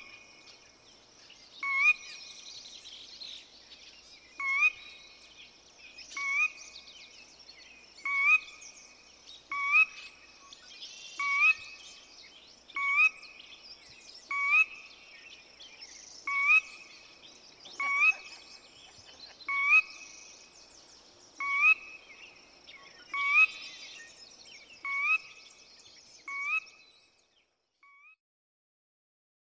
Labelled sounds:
Sora (Porzana carolina)
- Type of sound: call